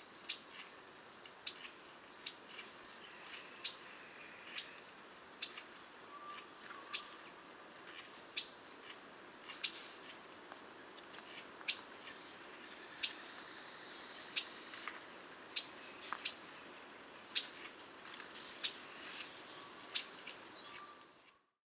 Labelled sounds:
Rusty-browed Warbling Finch (Microspingus erythrophrys)
- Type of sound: call